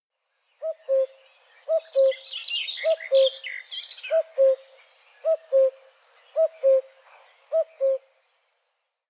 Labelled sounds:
Common Cuckoo (Cuculus canorus)
- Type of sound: song
- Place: Albé, Bas-Rhin, Alsace, France
- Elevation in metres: 420
- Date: 2016-05-07 05:36